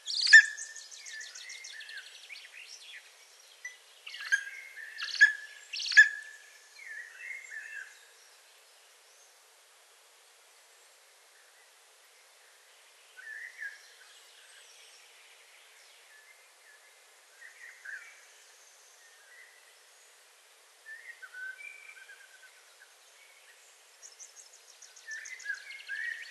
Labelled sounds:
Greater Spotted Eagle (Clanga clanga)
- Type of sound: call